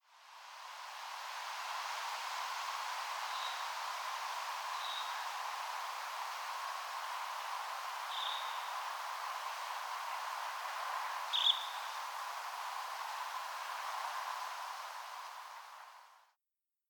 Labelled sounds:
Curlew Sandpiper (Calidris ferruginea)
- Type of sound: nocturnal flight call
- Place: Stockholm, Stockholm Municipality, Stockholms län, Sweden
- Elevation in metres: 40
- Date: 2020-09-11 23:30